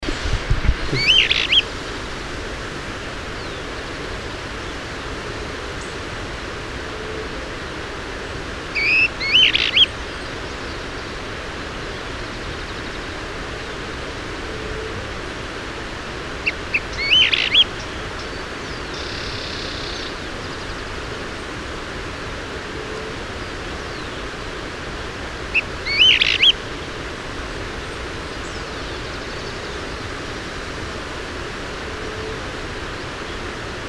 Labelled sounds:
Highland Elaenia (Elaenia obscura)
- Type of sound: song
- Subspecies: obscura
- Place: Acobamba 11°46'S - 74°47'W, Huancayo, Peru
- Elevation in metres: 2318
- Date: 2007-05-25